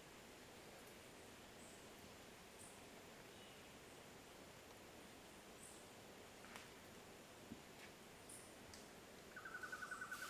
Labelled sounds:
Lance-tailed Manakin (Chiroxiphia lanceolata)